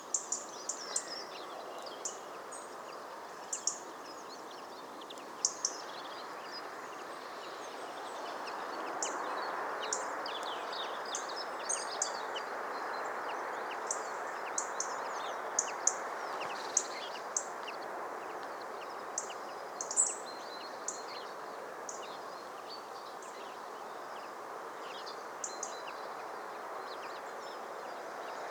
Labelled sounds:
House Sparrow (Passer domesticus)
- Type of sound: flight call
- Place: Forêt Domaniale des Trois Pignons (near Arbonne-la-Forêt), Seine-et-Marne, Île-de-France, France
- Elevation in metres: 70
- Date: 2020-10-10 07:30